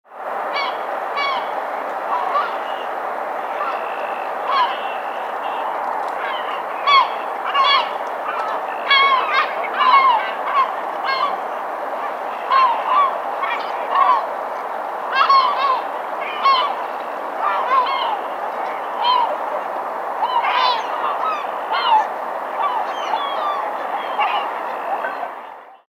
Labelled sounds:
European Herring Gull (Larus argentatus)
- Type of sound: flight call, nocturnal flight call
- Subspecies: argentatus
- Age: adult, juvenile
- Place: Middle Vistula, Łomianki, Warsaw, Poland
- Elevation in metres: 80
- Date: 2021-02-20 22:00
- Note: Night migration by the moon over the river from inland wintering ground to the north breeding places